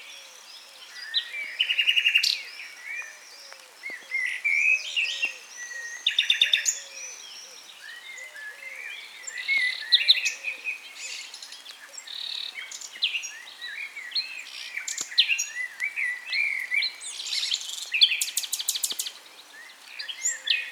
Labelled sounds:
Common Nightingale (Luscinia megarhynchos)
- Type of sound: song